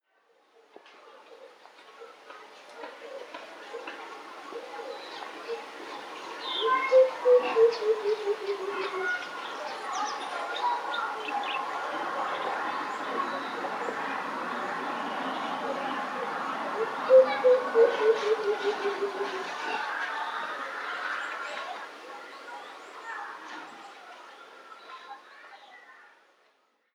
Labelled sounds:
Senegal Coucal (Centropus senegalensis)
- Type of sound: song
- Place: Cacheu, Cacheu, Cacheu, Guinea-Bissau
- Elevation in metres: 30
- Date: 2020-01-20 09:32